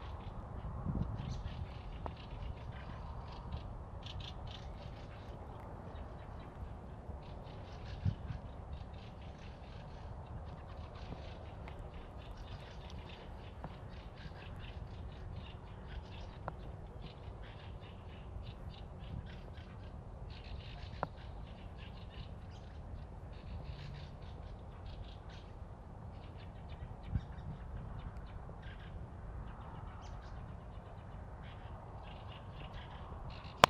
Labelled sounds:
Fieldfare (Turdus pilaris)
- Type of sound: call
- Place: Mykolaiv, Mykolaivs'kyi district, Lviv Oblast, Ukraine
- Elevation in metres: 280
- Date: 2023-03-09 06:00